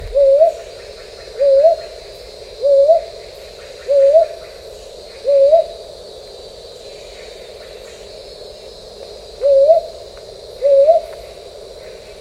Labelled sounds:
Brown Hawk-Owl (Ninox scutulata)
- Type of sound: song
- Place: Bukit Timah Nature Reserve, Singapore
- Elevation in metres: 50
- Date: 2022-10-20 19:00